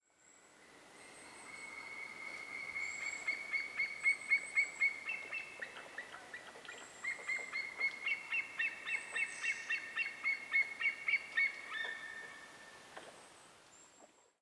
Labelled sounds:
White-tailed Eagle (Haliaeetus albicilla)
- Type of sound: call
- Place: Gmina Milicz, milicki, Dolnośląskie, Poland
- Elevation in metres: 100
- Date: 2020-10-24 12:22
- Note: Pine forest near the fish pond, ME 66, ZOOM H5